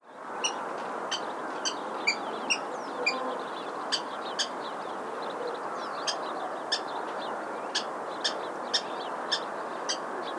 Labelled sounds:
Water Rail (Rallus aquaticus)
- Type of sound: call
- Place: Bandar Torkaman, Golestan Province, Iran
- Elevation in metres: -30
- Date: 2019-11-25 08:30